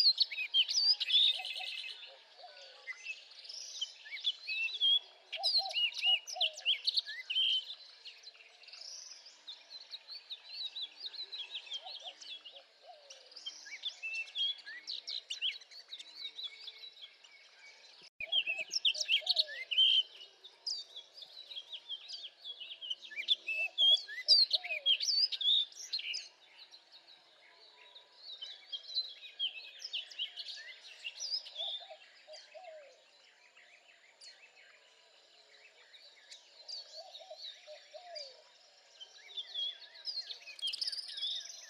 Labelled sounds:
Orchard Oriole (Icterus spurius)
- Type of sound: song